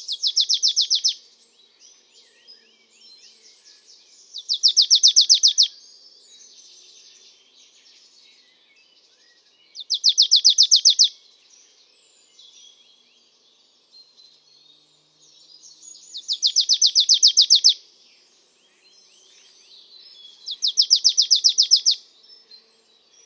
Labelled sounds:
Marsh Tit (Poecile palustris)
- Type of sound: song